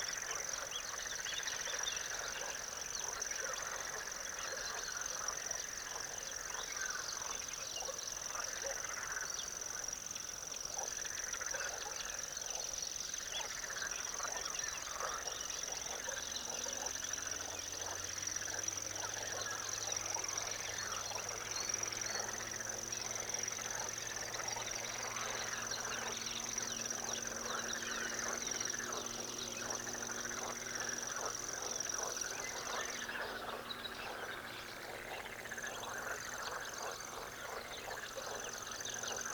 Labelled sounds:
Common Grasshopper Warbler (Locustella naevia)
- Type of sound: song